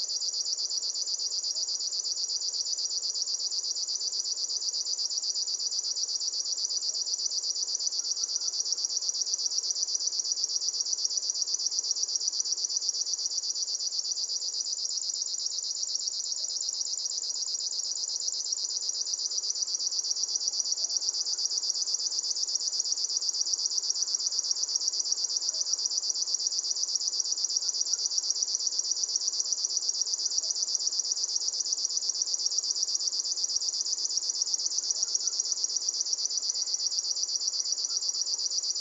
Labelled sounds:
River Warbler (Locustella fluviatilis)
- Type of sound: song